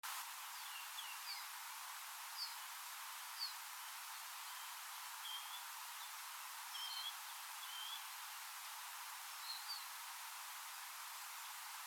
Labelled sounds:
Eurasian Siskin (Spinus spinus)
- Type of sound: call, flight call
- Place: augsburg-siebentischwald-ehem. behringer hof, Germany
- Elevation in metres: 500
- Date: 2017-03-11 16:00